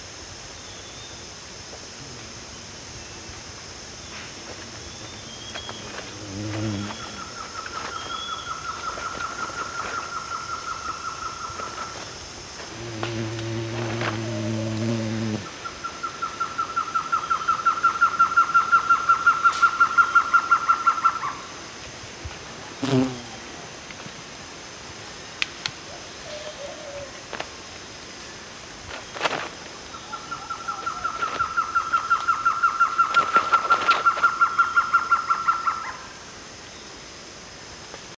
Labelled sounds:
Blue-crowned Trogon (Trogon curucui)
- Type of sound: song